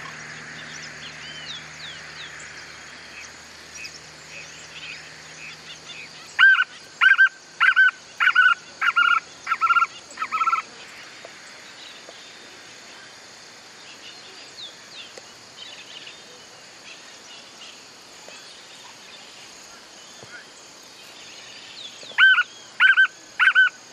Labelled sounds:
White-eared Puffbird (Nystalus chacuru)
- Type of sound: song